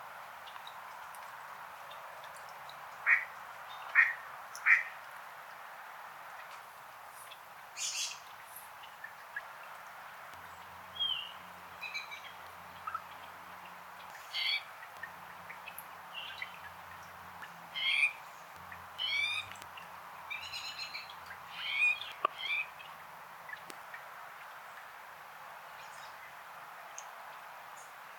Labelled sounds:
Spotted Towhee (Pipilo maculatus)
- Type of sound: call